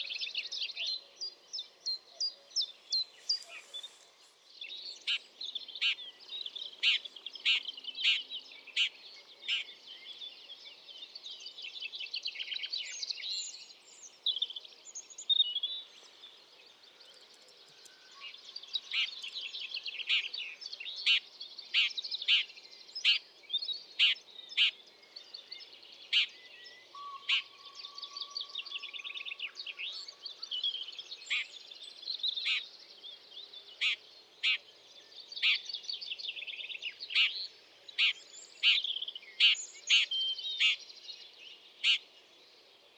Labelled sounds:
Red-backed Shrike (Lanius collurio)